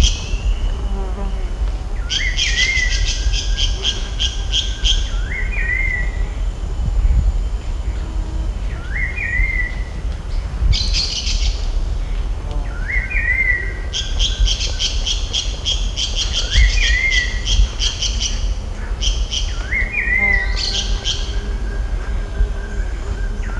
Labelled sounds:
Golden-winged Parakeet (Brotogeris chrysoptera)